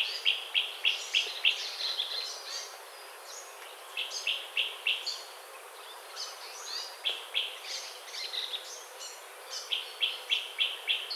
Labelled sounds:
Grey Apalis (Apalis cinerea)
- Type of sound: song